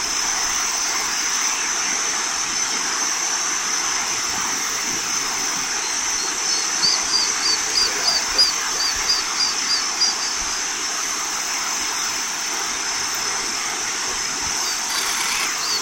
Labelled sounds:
Dwarf Sparrowhawk (Accipiter nanus)
- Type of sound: call